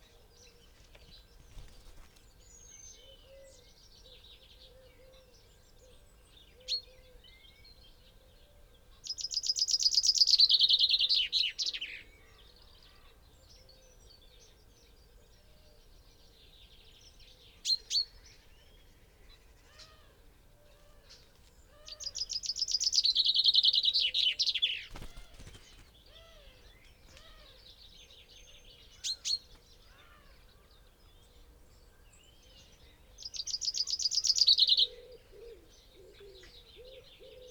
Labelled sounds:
Common Chaffinch (Fringilla coelebs)